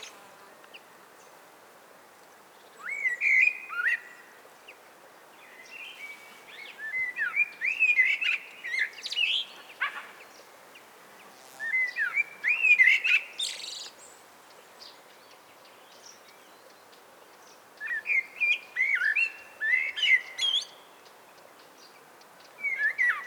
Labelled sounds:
Common Blackbird (Turdus merula)
- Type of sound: song